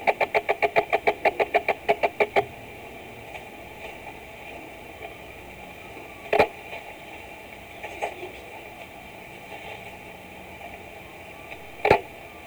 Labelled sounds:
Poecilimon martinae